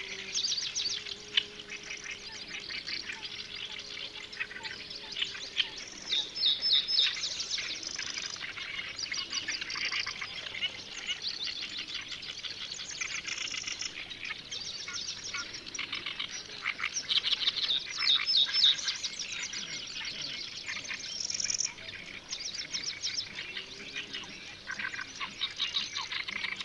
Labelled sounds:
Brown-cheeked Rail (Rallus indicus)
- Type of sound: song